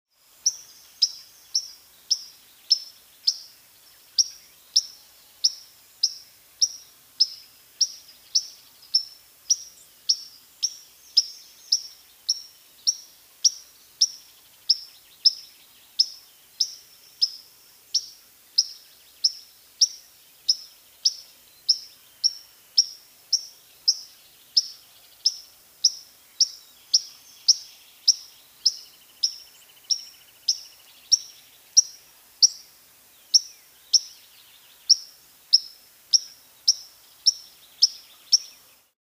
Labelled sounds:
White-crowned Sparrow (Zonotrichia leucophrys)
- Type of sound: call
- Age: adult
- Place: La Gloria Rd, San Benito County, California, United States
- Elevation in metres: 500
- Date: 2022-04-01 06:31